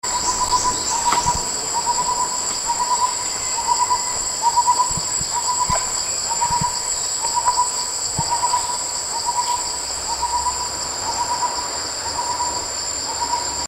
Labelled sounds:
Lineated Barbet (Psilopogon lineatus)
- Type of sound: song
- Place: Ta Keo Temple, Siem Reap, Cambodia
- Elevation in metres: 50
- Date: 2013-05-06 09:30